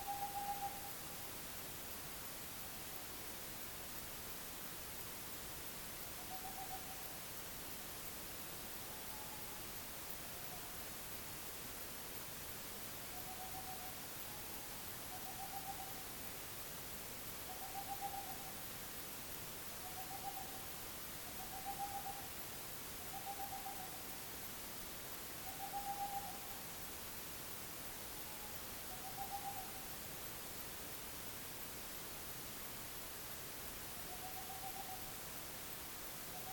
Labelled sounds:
Boreal Owl (Aegolius funereus)